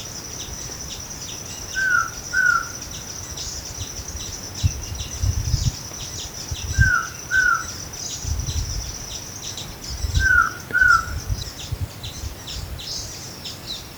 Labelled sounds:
East Brazilian Pygmy Owl (Glaucidium minutissimum)
- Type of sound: song